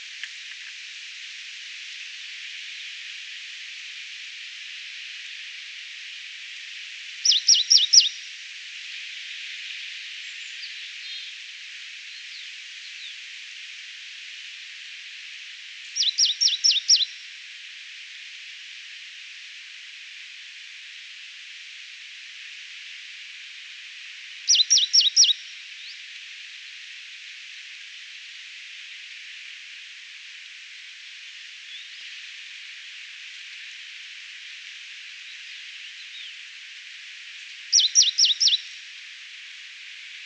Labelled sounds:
Dusky Warbler (Phylloscopus fuscatus)
- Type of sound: song